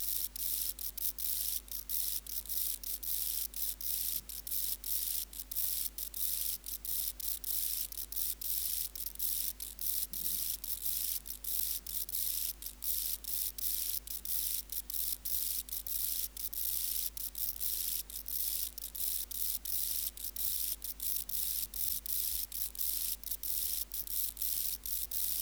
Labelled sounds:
Chorthippus karelini
- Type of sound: courtship song